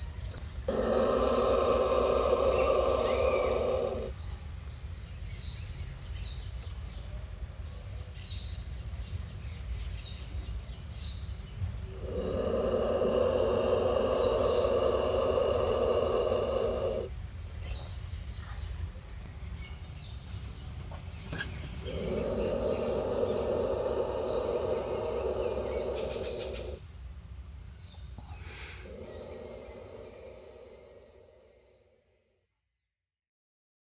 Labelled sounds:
Black Vulture (Coragyps atratus)
- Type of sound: alarm call